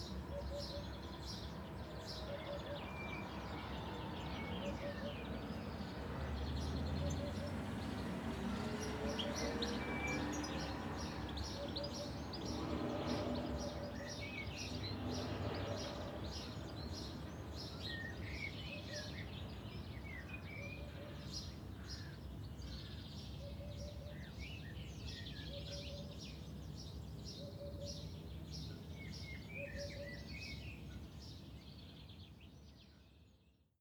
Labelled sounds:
Eurasian Hoopoe (Upupa epops)
- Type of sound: song